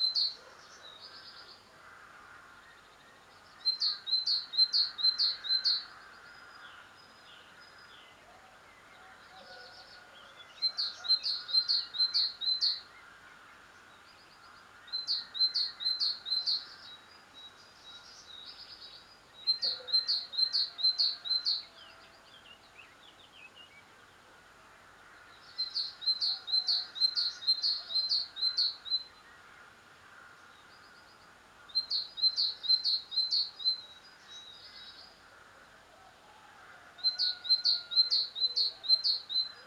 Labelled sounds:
Great Tit (Parus major)
- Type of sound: song